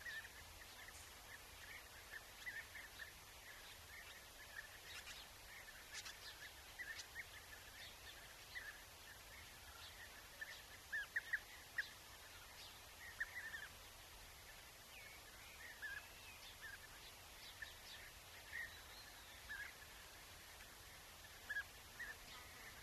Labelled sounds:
European Bee-eater (Merops apiaster)